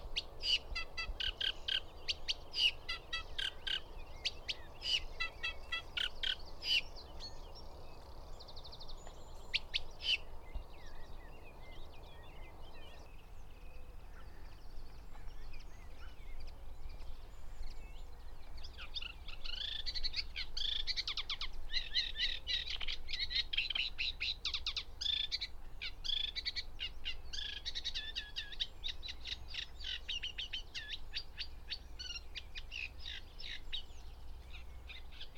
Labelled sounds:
Eurasian Reed Warbler (Acrocephalus scirpaceus)
- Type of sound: song